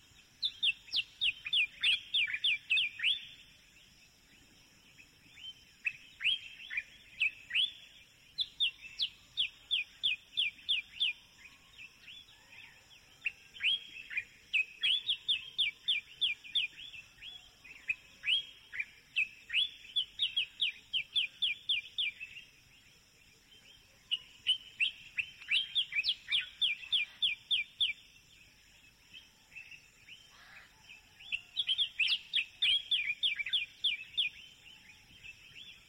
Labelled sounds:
Splendid Sunbird (Cinnyris coccinigastrus)
- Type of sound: song